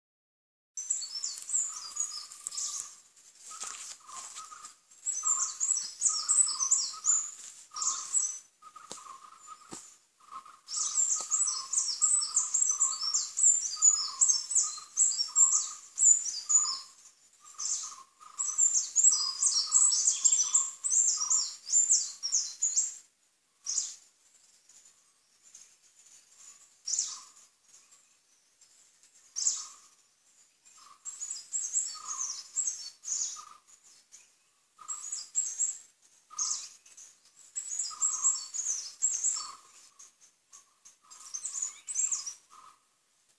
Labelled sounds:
Crimson-backed Sunbird (Leptocoma minima)
- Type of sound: song
- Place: Neelikkal, Silent Valley National Park (near Padavayal), Palakkad, Kerala, India
- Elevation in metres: 950
- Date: 2014-02-07 08:00
- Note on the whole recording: singing from a tree at eye-level